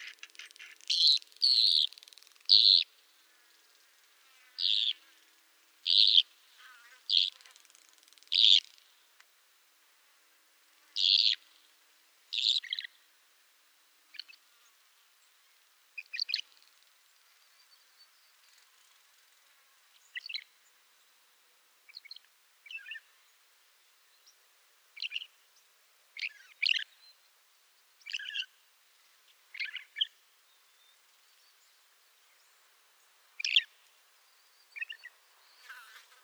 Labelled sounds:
Loggerhead Shrike (Lanius ludovicianus)